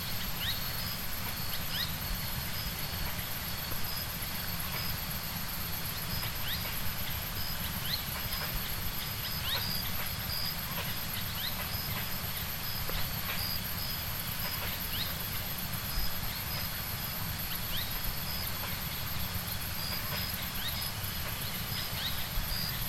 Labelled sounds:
Azara's Spinetail (Synallaxis azarae)
- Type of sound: call
- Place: Angostura, Antioquia, Colombia
- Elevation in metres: 1900
- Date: 2016-04-08 18:00
- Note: A single individual heard on forest edge of montane forest. Recording distance was proably 15 meters same. Same individual as XC388029